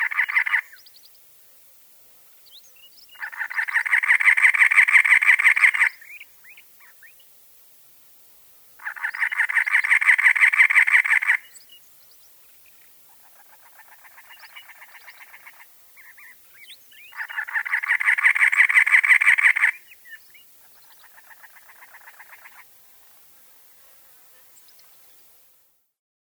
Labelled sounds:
Cactus Wren (Campylorhynchus brunneicapillus)
- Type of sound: song